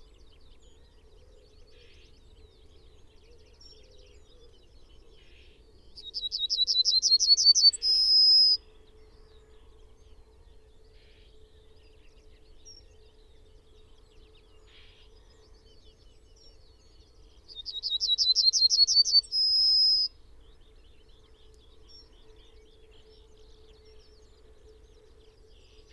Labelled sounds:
Yellowhammer (Emberiza citrinella)
- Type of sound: song